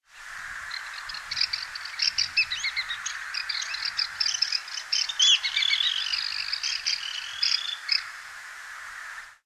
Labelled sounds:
Ash-breasted Tit-Tyrant (Anairetes alpinus)
- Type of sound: call
- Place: Abra Malaga area, Cuzco, Peru
- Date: 2009-08-02 08:00
- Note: ID certainty 100%. (Archiv. tape 547 side A track 173 seq. A)